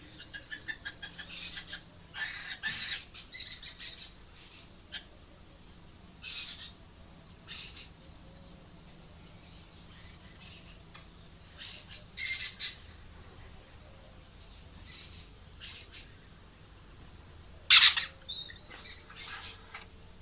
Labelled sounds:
Lesser Kestrel (Falco naumanni)